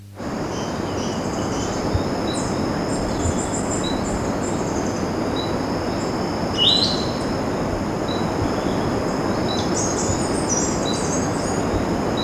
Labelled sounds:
Pale-eyed Thrush (Turdus leucops)
- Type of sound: song
- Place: San Pedro (i.e. Cock of the Rock Lodge), Manu Road (1500-1700), Peru
- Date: 2001-10-19 08:10
- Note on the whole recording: series of songs. Habitat: Montane forest (>1000 m asl), Roadside, Secondary growth. Ref: CR01B688